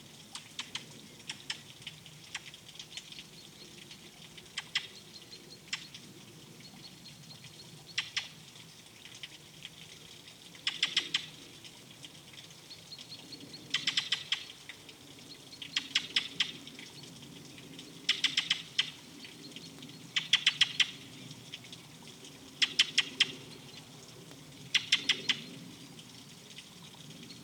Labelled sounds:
Ring Ouzel (Turdus torquatus)
- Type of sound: call
- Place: Arrondissement de Montbard (near Pouillenay), Côte-d'Or, Bourgogne-Franche-Comté, France
- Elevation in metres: 380
- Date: 2023-04-10 18:36